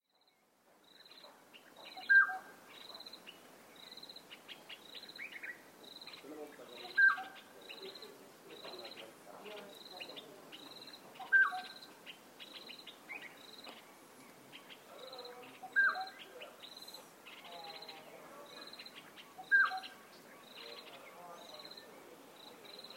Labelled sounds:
Black-headed Oriole (Oriolus larvatus)
- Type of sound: song
- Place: Xaranna, Okavango Delta, Botswana
- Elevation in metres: 950
- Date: 2018-09-09 16:00
- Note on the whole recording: No significant modification. Birds calling in mature tree canopy close to seasonal, flooded, delta channel